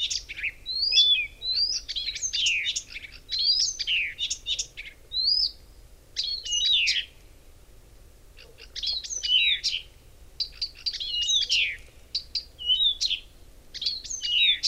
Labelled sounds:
Blyth's Reed Warbler (Acrocephalus dumetorum)